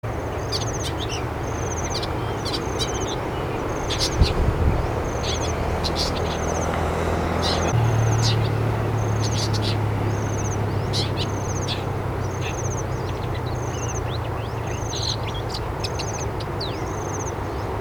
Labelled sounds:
Burmese Shrike (Lanius collurioides)
- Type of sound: song
- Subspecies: nigricapillus
- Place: Natural Heritage Area Trang, Diên Khánh, Khánh Hòa, Vietnam
- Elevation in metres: 10
- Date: 2015-12-25 08:00